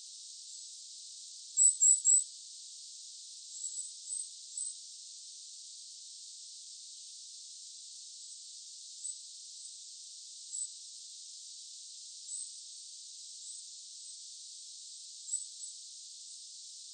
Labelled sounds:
Goldcrest (Regulus regulus)
- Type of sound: call